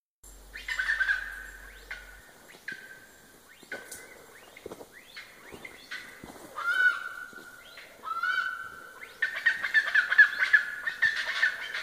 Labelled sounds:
Rufous-bellied Chachalaca (Ortalis wagleri)
- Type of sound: call
- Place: Minas Nuevas, Álamos, Sonora, Mexico
- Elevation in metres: 480
- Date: 2015-12-22 08:30
- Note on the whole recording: All distinguishable vocalizations in recording belonging to RBCH